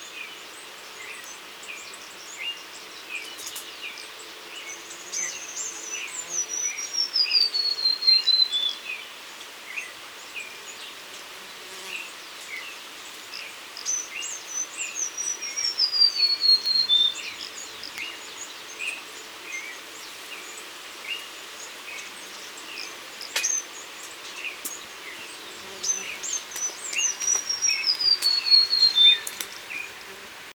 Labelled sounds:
White-rimmed Warbler (Myiothlypis leucoblephara)